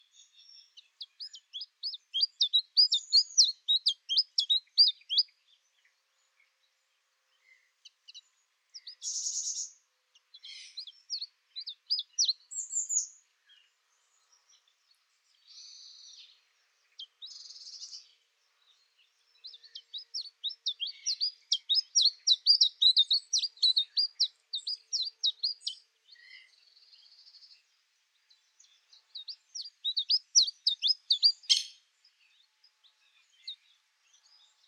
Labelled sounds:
Common Chiffchaff (Phylloscopus collybita)
- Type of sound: song
- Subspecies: tristis
- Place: Herblay, Val-d'Oise, Île-de-France, France
- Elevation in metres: 20
- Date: 2021-12-19 09:00